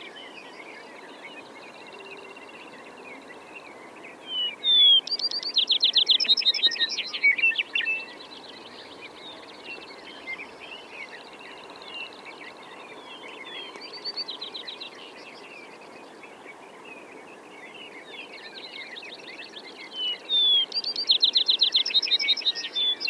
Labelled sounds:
Vesper Sparrow (Pooecetes gramineus)
- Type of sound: song